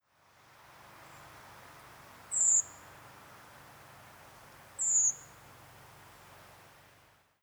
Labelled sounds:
Redwing (Turdus iliacus)
- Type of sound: nocturnal flight call
- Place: Tartu, Tartu City, Tartu maakond, Estonia
- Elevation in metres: 70
- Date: 2021-09-24 23:00